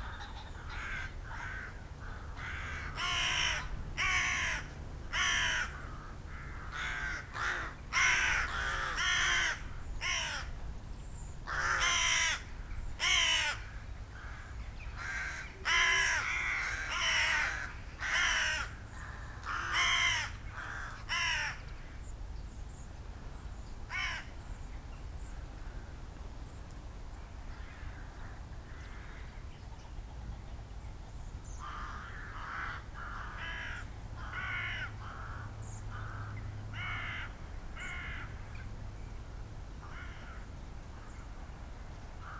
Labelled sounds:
Carrion Crow (Corvus corone)